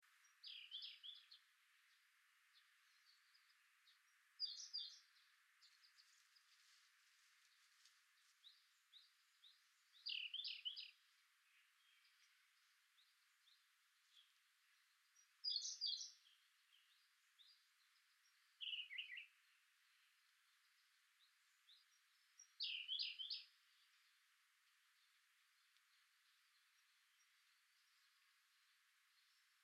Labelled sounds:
Yellow-rumped Flycatcher (Ficedula zanthopygia)
- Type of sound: song
- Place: Yexie, Songjiang, Shanghai, China
- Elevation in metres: 0
- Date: 2020-05-10 10:00